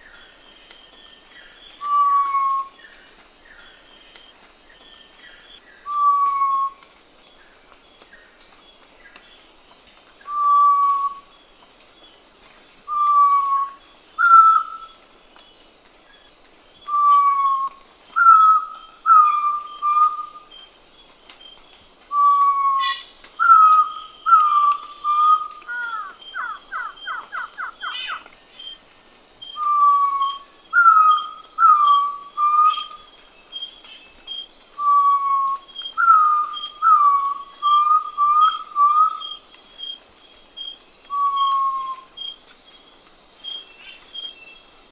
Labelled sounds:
Tawny-faced Quail (Rhynchortyx cinctus)
- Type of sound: song